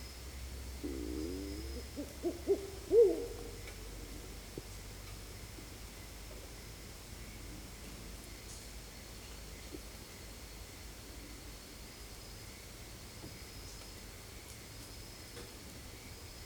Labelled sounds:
Black-banded Owl (Strix huhula)